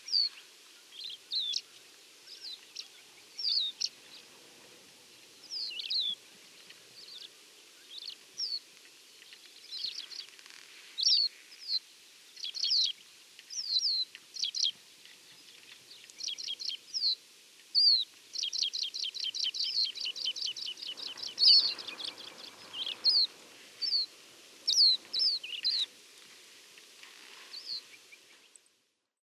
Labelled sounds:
Red-capped Lark (Calandrella cinerea)
- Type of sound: call